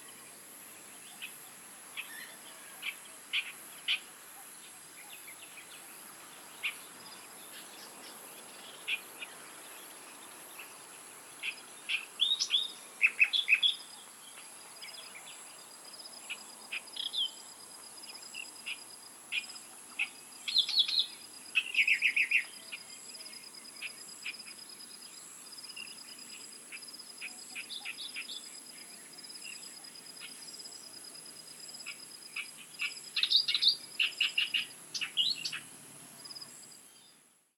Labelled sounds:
Australian Reed Warbler (Acrocephalus australis)